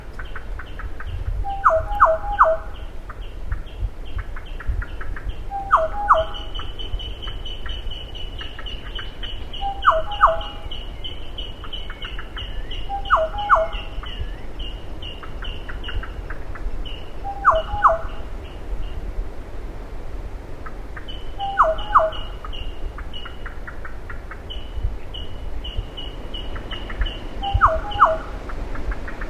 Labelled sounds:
Tropical Boubou (Laniarius major)
- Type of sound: song
- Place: Sitebe/Sifuta Mountains, Mbala Stream, Tanzania
- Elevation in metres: 1700
- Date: 2005-08-15 09:00